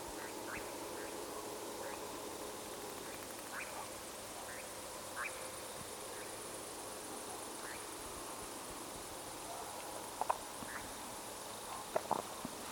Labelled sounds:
European Nightjar (Caprimulgus europaeus)
- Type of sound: song